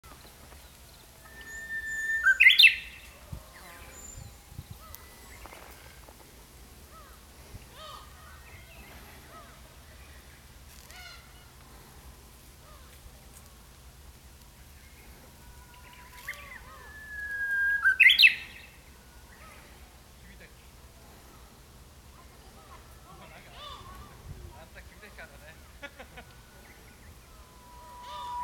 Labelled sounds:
Japanese Bush Warbler (Horornis diphone)
- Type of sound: song
- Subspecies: cantans
- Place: Wajima-shi, Ishikawa-ken, Japan
- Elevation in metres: 10
- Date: 2014-05-06 11:00